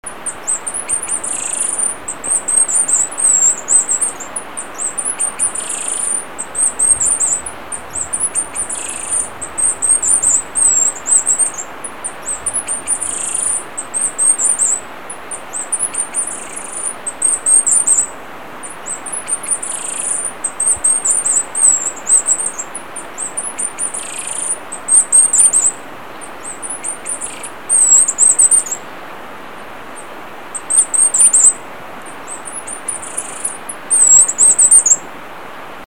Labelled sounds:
Chestnut-capped Brushfinch (Arremon brunneinucha)
- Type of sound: song
- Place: Lagunas Inahuanga, Rio Chotano drainage, Cajamarca, Peru
- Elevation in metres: 3200
- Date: 2004-07-12
- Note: phrases of about 4s repeated over and over. duet?